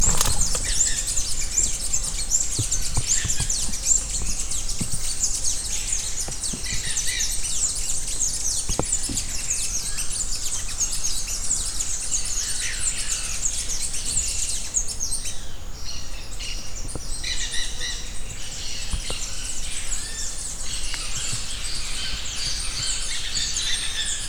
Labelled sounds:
Pearly-breasted Conebill (Conirostrum margaritae)
- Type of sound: song
- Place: Isla Riberalta, Beni, BO, Bolivia
- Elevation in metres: 150
- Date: 2005-11-14 07:20
- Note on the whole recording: Habitat: A few mid-stature trees in tall Cecropia woodland. Weather: Clear, humid. Perch height: 10m. Distance to observer: 15m. Id-ed by: Voice. Sex of main vocalizer: ?. Number vocalizing: 1